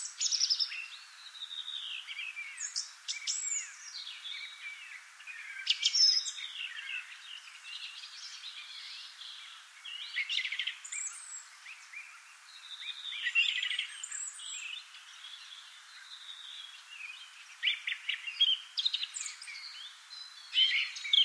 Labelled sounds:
Song Thrush (Turdus philomelos)
- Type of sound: song